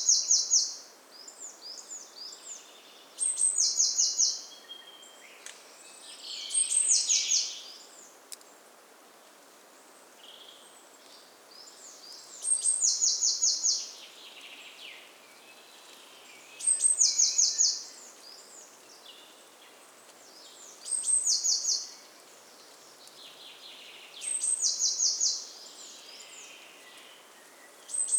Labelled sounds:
Eurasian Blue Tit (Cyanistes caeruleus)
- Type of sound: song